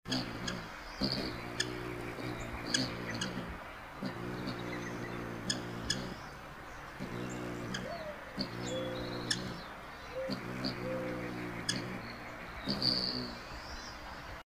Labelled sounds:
Black-chinned Hummingbird (Archilochus alexandri)
- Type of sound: call
- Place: Portal, Arizona, United States
- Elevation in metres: 1400
- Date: 2013-04-14 07:10
- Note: while feeding; adult male